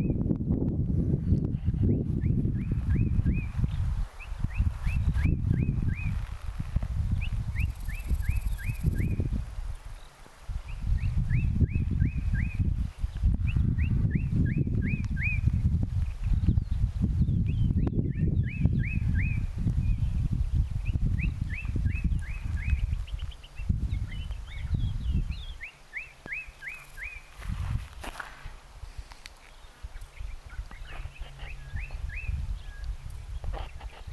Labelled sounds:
Olive Bushshrike (Chlorophoneus olivaceus)
- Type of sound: call